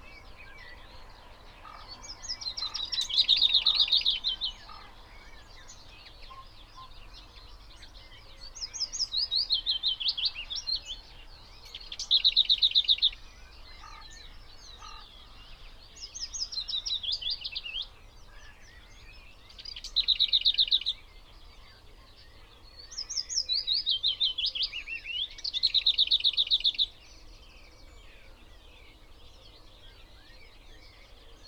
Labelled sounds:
Willow Warbler (Phylloscopus trochilus)
- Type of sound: song